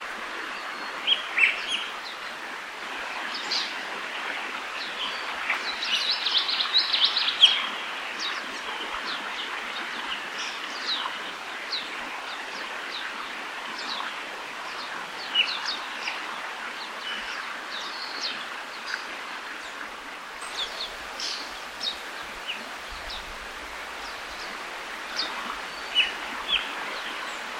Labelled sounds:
Wetar Figbird (Sphecotheres hypoleucus)
- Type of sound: call
- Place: Wetar Island, Indonesia
- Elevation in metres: 190
- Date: 2014-10-11 10:00